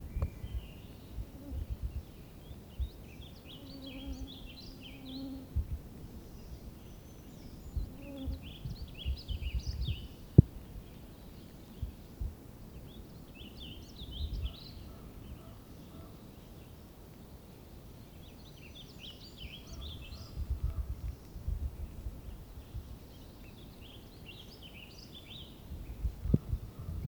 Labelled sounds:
Warbling Vireo (Vireo gilvus)
- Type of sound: song
- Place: Logging Creek Area GNP, Flathead County, Montana, United States
- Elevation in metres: 1000
- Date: 2016-06-18 13:29